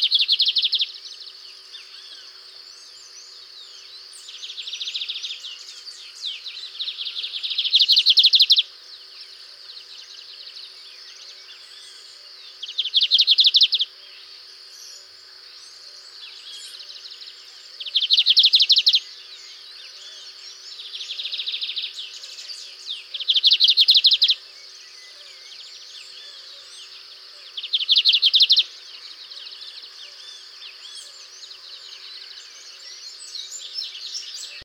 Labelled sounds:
Lined Seedeater (Sporophila lineola)
- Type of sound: song